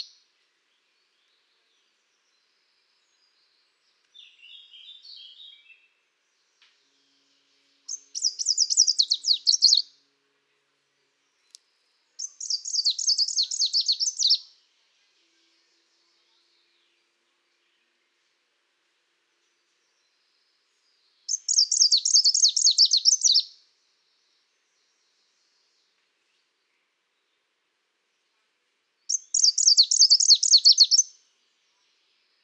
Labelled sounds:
Greenish Warbler (Phylloscopus trochiloides)
- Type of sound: song